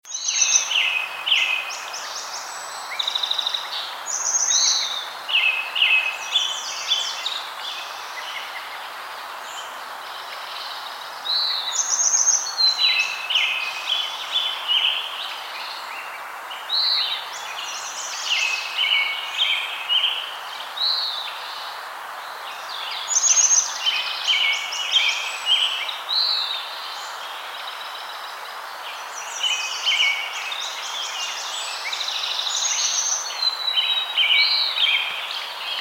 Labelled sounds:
Black-capped Chickadee (Poecile atricapillus)
- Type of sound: song
- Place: Sand Ricer Delta Park, Troutdale, Multnomah County, Oregon, United States
- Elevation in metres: 10
- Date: 2018-05-17 11:03